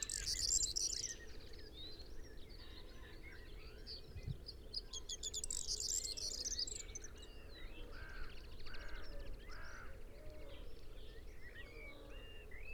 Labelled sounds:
Corn Bunting (Emberiza calandra)
- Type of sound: song